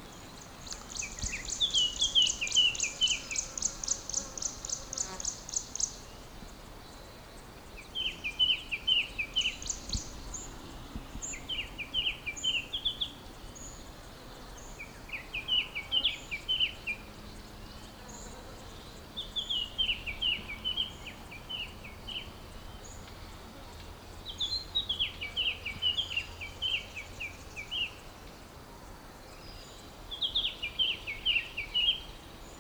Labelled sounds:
White-browed Scrub Robin (Cercotrichas leucophrys)
- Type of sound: call